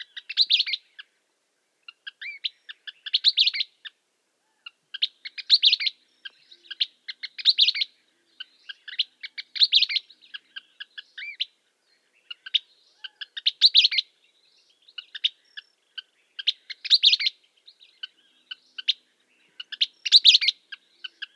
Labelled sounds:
Western Kingbird (Tyrannus verticalis)
- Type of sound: dawn song